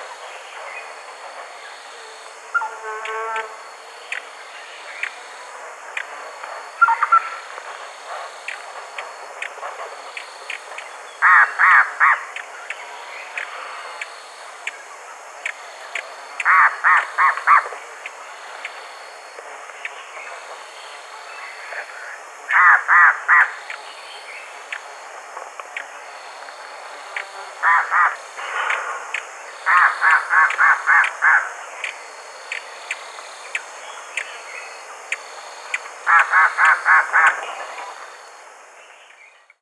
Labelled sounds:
Grey Treepie (Dendrocitta formosae)
- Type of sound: call